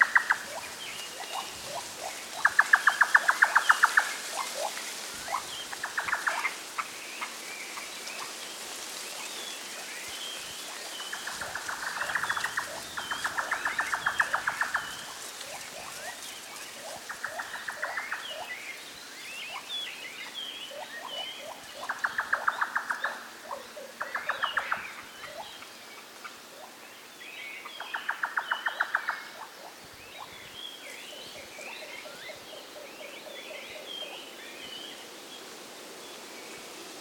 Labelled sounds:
Grey Nightjar (Caprimulgus jotaka)
- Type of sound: aberrant